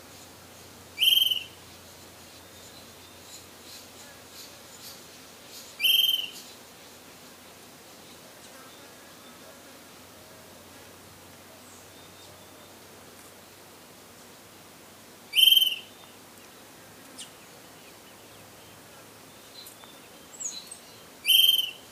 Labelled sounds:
Short-crested Flycatcher (Myiarchus ferox)
- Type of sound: song
- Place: Nova Granada, São Paulo, Brazil
- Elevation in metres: 440
- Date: 2020-11-15 16:24